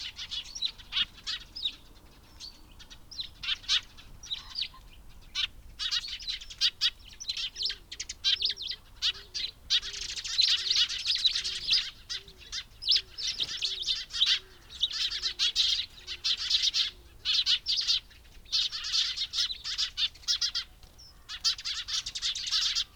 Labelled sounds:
Eurasian Tree Sparrow (Passer montanus)
- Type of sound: call
- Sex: female, male
- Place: Ryedale District (near West Lutton), North Yorkshire, England, United Kingdom
- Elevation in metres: 90
- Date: 2014-01-11 07:35
- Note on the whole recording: Small flock of tree sparrow ... unfiltered ... binaural dummy head ... time edit from 1hr 10min recording ... 1 of 9